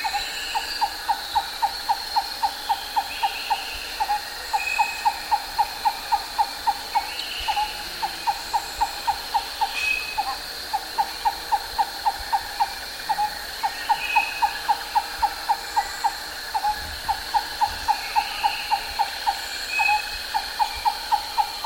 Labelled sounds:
Mountain Barbet (Psilopogon monticola)
- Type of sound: song